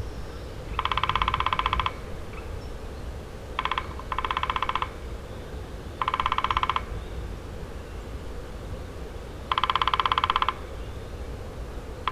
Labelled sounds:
Lesser Spotted Woodpecker (Dryobates minor)
- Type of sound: drumming